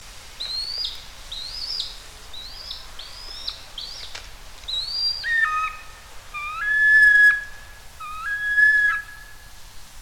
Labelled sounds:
Grey Hawk (Buteo plagiatus)
- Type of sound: long call
- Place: Tehuantepec, Oaxaca, Mexico
- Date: 2001-03-16 09:00
- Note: ID certainty 100%. (Archiv. tape 123 side A track 46 seq. B)